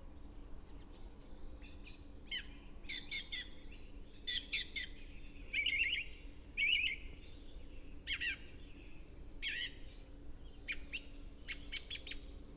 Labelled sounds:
Song Thrush (Turdus philomelos)
- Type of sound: song